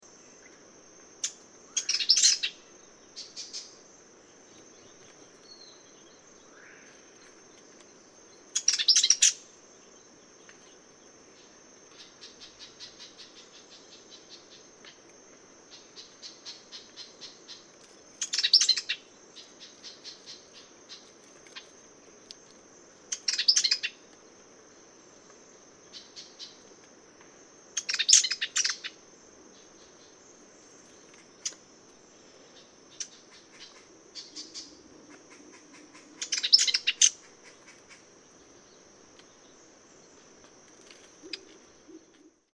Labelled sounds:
Fiji Bush Warbler (Horornis ruficapilla)
- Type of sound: song
- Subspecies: ruficapilla
- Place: Vunisea - Namara Road, Kadavu, Fiji
- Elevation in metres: 100
- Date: 2012-06-28 15:25
- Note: Bird singing in lowest strata on edge of secondary forest moving slowly through dense cover. Recording equipment: Telinga Pro 7 Stereo Dat Mic, Sound Devices 702